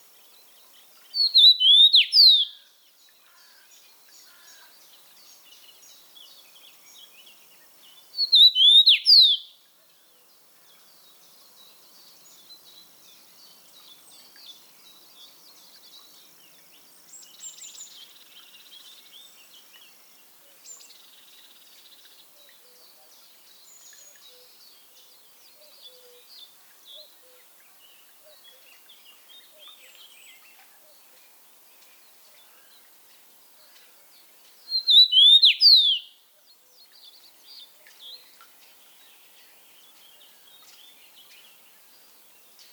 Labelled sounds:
Common Rosefinch (Carpodacus erythrinus)